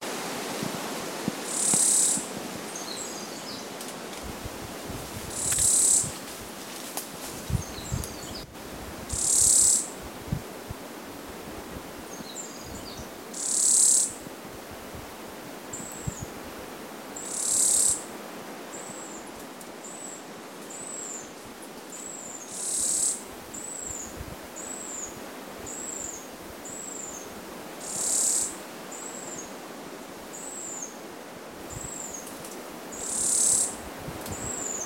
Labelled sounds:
Crescent-chested Warbler (Oreothlypis superciliosa)
- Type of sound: song
- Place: Mogotón 1800 m, Nueva Segovia, Nicaragua
- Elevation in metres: 1900
- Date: 2021-05-09 11:00
- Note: Broadleaf cloud forest at mid canopy